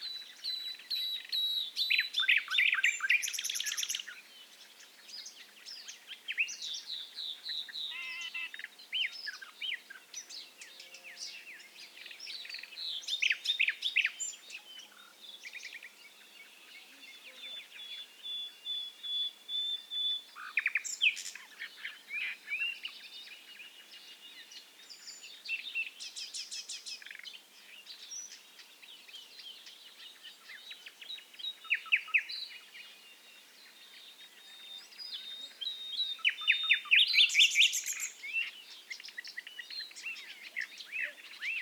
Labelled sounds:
Common Nightingale (Luscinia megarhynchos)
- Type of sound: song